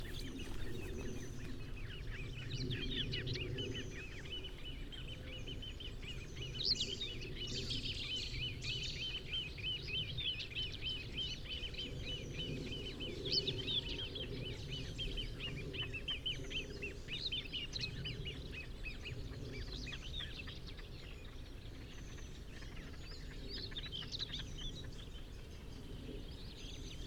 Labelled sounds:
Great Crested Grebe (Podiceps cristatus)
- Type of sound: call
- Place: Mendip District, (near Westhay), Somerset, England, United Kingdom
- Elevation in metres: 10
- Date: 2019-04-28 08:05